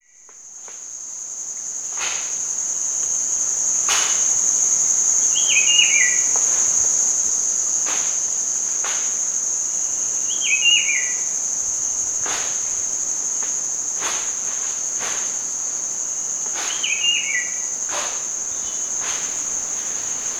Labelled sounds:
Black-billed Peppershrike (Cyclarhis nigrirostris)
- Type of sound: song
- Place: Antioquia, Municipio de Yarumal, Vereda Corcovado, carretera entre el Alto de Ventanas y el Cedro, Finca Villa Nueva., Colombia
- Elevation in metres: 2100
- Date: 2013-05-23 11:00